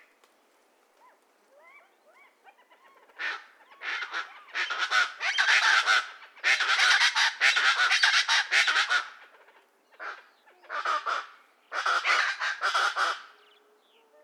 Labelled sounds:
Chaco Chachalaca (Ortalis canicollis)